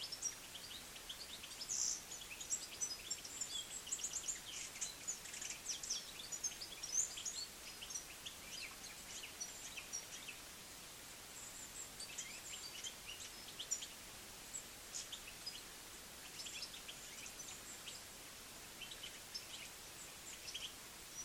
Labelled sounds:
European Goldfinch (Carduelis carduelis)